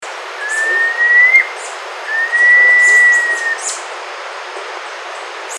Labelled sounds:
Barred Puffbird (Nystalus radiatus)
- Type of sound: song
- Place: Distrito Metropolitano de Quito, Pichincha, Ecuador
- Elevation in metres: 1900
- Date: 2014-07-08 07:30